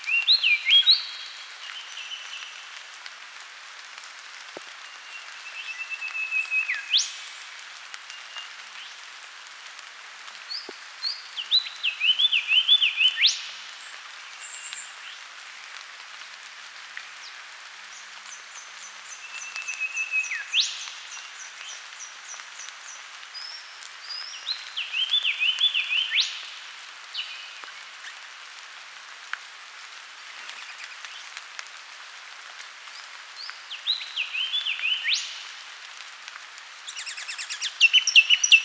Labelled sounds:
Australian Golden Whistler (Pachycephala pectoralis)
- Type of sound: song